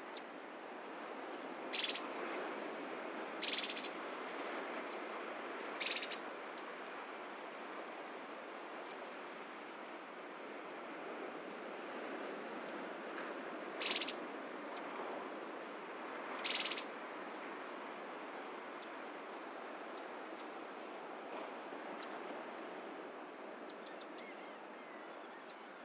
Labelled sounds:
Grey Thrasher (Toxostoma cinereum)
- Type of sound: call